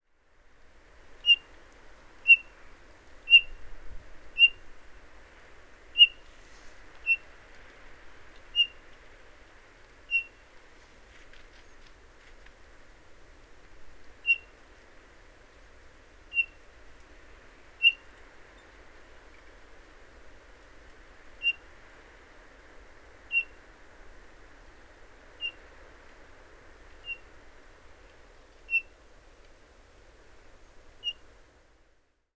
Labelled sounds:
Townsend's Solitaire (Myadestes townsendi)
- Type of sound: call
- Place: Corn Creek, Clark, Nevada, United States
- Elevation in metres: 900
- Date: 2023-01-19 09:03